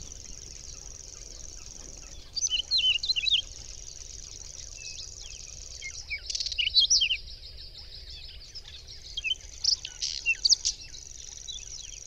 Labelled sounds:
Whinchat (Saxicola rubetra)
- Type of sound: song
- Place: Grystaviken, Enköping, Uppsala län, Sweden
- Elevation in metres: 0
- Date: 2020-05-04 03:28